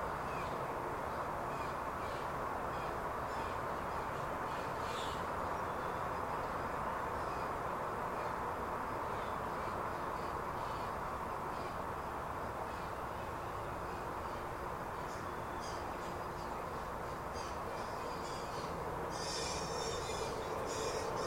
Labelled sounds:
Blue Jay (Cyanocitta cristata)